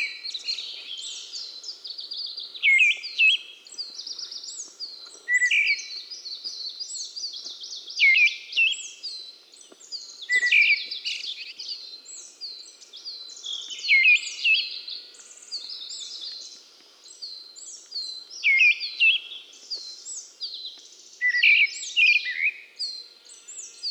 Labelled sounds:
Eyebrowed Thrush (Turdus obscurus)
- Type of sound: song